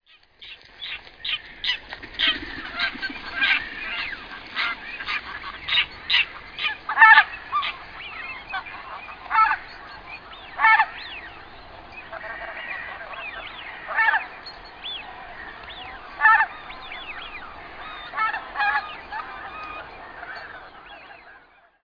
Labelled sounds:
Greater White-fronted Goose (Anser albifrons)
- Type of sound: call
- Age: adult
- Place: Spøttrup, Skive Municipality, Central Denmark Region, Denmark
- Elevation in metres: 0
- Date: 2024-03-30 07:04
- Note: A small flock taking off. Wind noise reduces through EQ